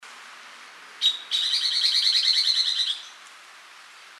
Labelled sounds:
White-spotted Woodpecker (Veniliornis spilogaster)
- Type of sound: song
- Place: Córrego do Engano, Miracatu, São Paulo, Brazil
- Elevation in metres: 650
- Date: 2019-06-29 11:25
- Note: DCB 762-3k